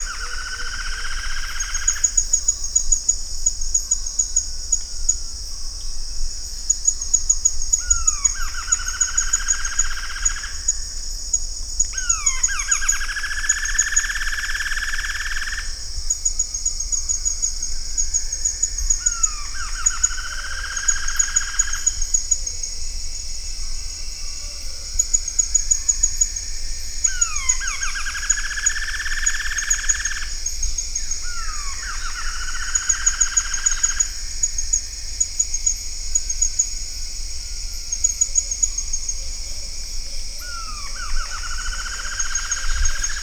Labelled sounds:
Common Paradise Kingfisher (Tanysiptera galatea)
- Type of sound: song
- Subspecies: galatea
- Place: Waigeo, West Papua, Indonesia
- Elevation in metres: 150
- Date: 2015-07-10